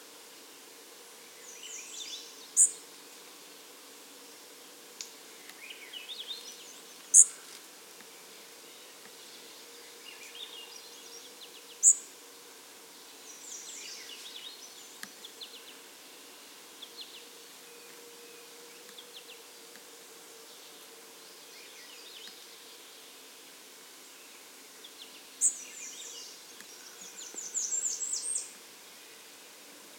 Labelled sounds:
Indigo Bunting (Passerina cyanea)